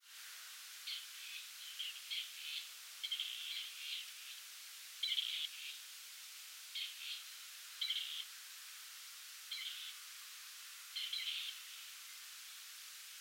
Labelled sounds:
Grey Partridge (Perdix perdix)
- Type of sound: call, song
- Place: Main-Kinzig-Kreis (near Hanau), Darmstadt, Hessen, Germany
- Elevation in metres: 140
- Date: 2019-02-16 06:30